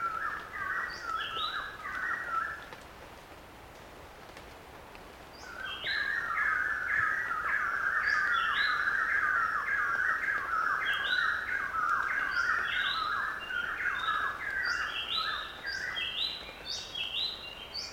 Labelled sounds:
Chestnut Wood Quail (Odontophorus hyperythrus)
- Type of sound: song